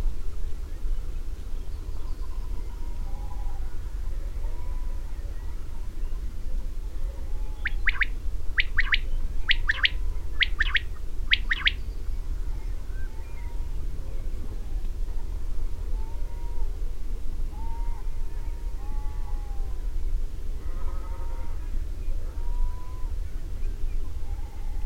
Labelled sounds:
Common Quail (Coturnix coturnix)
- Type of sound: call